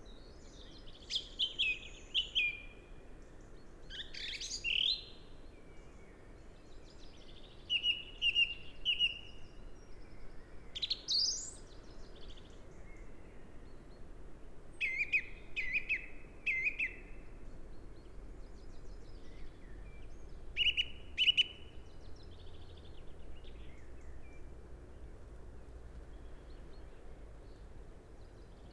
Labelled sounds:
Song Thrush (Turdus philomelos)
- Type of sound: song